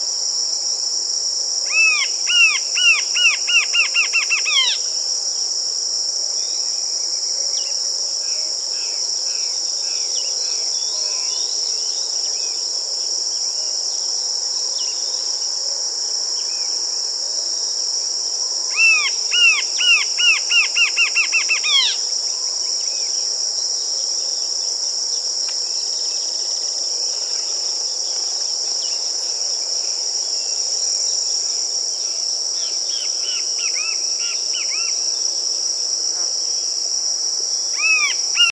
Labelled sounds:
Rufous-capped Antshrike (Thamnophilus ruficapillus)
- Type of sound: song